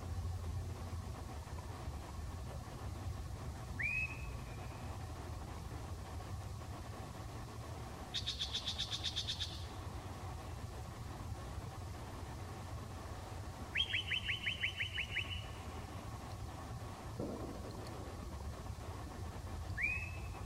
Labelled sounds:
Yellow-breasted Chat (Icteria virens)